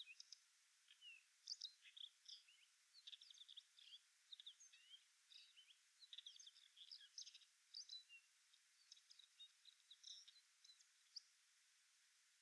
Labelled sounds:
Northern Wheatear (Oenanthe oenanthe)